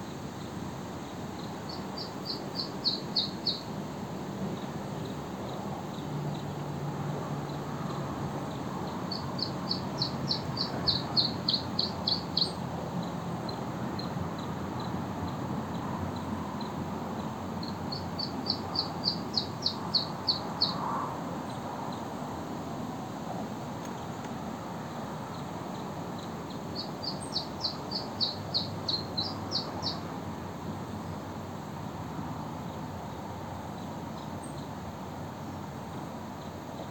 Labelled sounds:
Iberian Chiffchaff (Phylloscopus ibericus)
- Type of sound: song